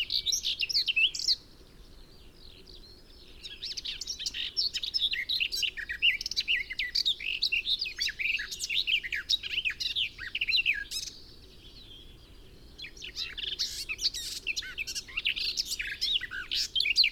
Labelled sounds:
Garden Warbler (Sylvia borin)
- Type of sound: song